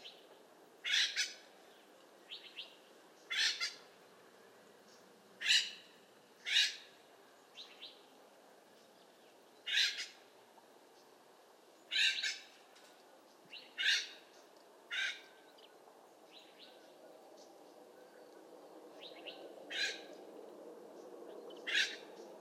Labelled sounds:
Acorn Woodpecker (Melanerpes formicivorus)
- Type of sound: call